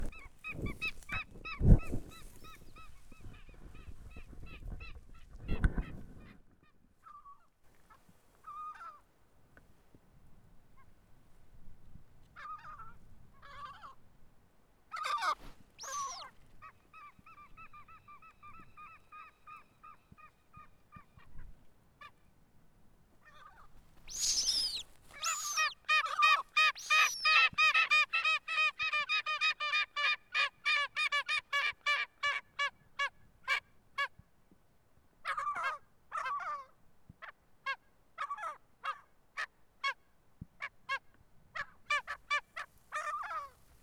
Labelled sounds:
Brown Skua (Stercorarius antarcticus)
- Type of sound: alarm call, begging call, call, flight call
- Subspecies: lonnbergi
- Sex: female, male
- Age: adult, nestling
- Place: Mayes island, France
- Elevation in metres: 20
- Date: 2022-12-19 11:00